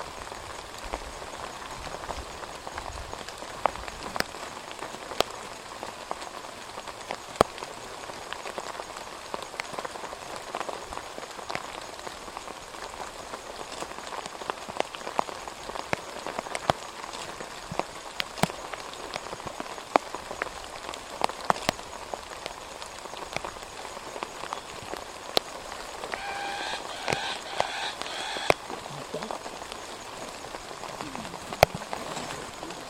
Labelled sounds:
Red-capped Coua (Coua ruficeps)
- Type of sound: call